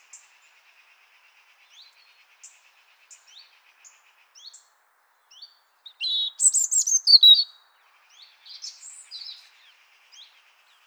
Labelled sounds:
European Robin (Erithacus rubecula)
- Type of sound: song